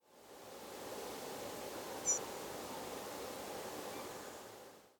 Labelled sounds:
Spotted Flycatcher (Muscicapa striata)
- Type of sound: nocturnal flight call, nocturnal flight call
- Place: Tarnos, Landes, Nouvelle-Aquitaine, France
- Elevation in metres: 40
- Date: 2020-05-19 03:14